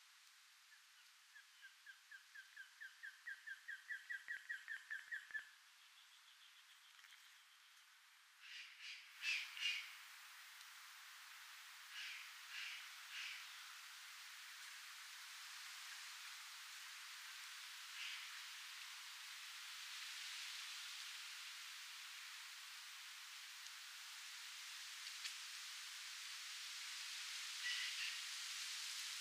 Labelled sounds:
Buff-throated Woodcreeper (Xiphorhynchus guttatus)